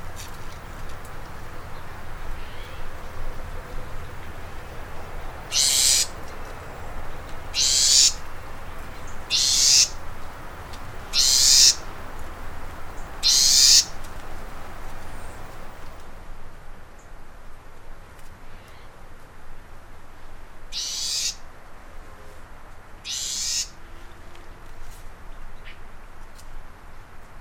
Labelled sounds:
Bewick's Wren (Thryomanes bewickii)
- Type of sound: call